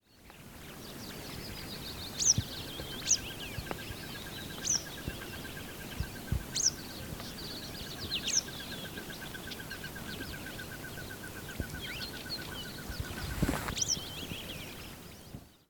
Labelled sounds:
Western Yellow Wagtail (Motacilla flava)
- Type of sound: call
- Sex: male
- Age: adult
- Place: Salekhard, Priuralsky District, Yamalo-Nenetskiy, Russian Federation
- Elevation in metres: 10
- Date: 2018-06-07 08:00
- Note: Male without supercilium. Same as in XC675633